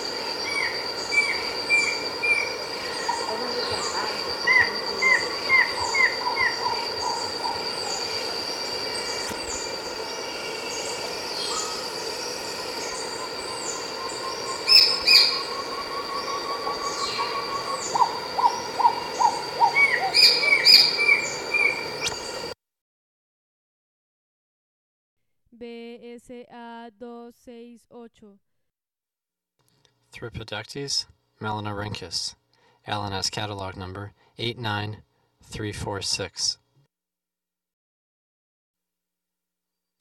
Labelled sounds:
Black-billed Treehunter (Thripadectes melanorhynchus)